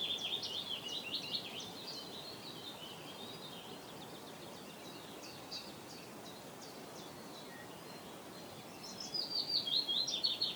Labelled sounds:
Willow Warbler (Phylloscopus trochilus)
- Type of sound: song